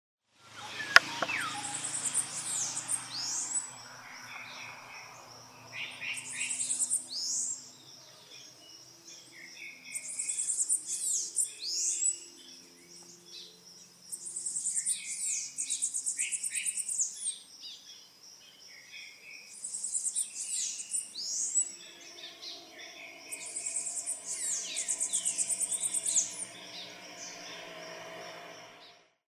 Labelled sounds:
Bananaquit (Coereba flaveola)
- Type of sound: song
- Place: Reserva Natural la Primavera, Ibagué, Tolima, Colombia
- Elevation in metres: 1100
- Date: 2017-08-30 06:35